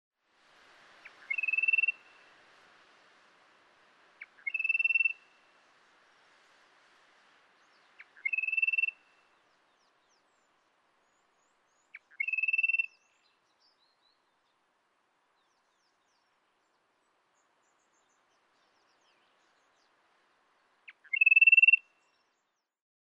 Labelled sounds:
Brubru (Nilaus afer)
- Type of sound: call
- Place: Mkhuze Game Reserve, Kwazulu-Natal, South Africa
- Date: 2014-11-04 13:00